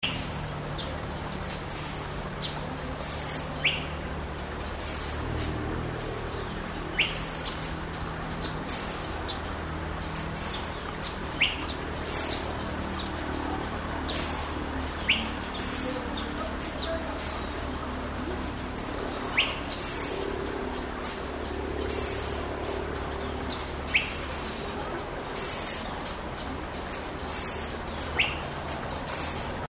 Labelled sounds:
Blue-grey Gnatcatcher (Polioptila caerulea)
- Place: Madrid, Colima, Tecomán Municipality, Colima, Mexico
- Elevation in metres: 150
- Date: 2021-10-09 13:54
- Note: Selva Mediana + ojo de agua